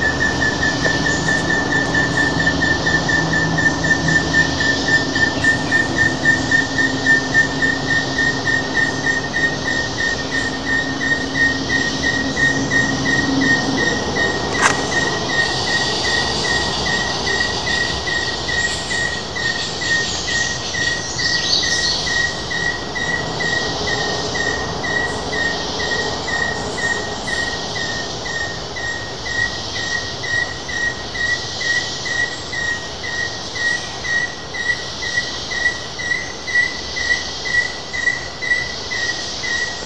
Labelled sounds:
Black-crowned Antpitta (Pittasoma michleri)
- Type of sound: song
- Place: Quebrada Gonzalez, Braulio Carrillo NP, Costa Rica
- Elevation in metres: 500
- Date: 2016-09-11 07:00